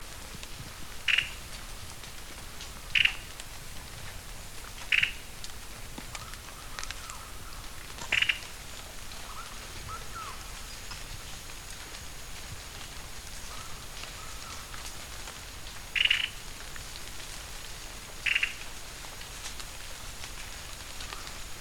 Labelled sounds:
Ochre-faced Tody-Flycatcher (Poecilotriccus plumbeiceps)